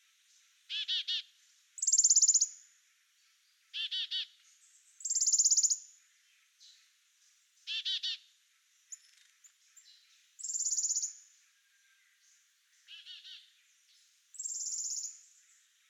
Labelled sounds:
Palawan Tit (Pardaliparus amabilis)
- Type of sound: call
- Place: Forest near Sabang, Puerto Princesa, Palawan, MIMAROPA, Philippines
- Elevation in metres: 90
- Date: 2016-05-10 14:30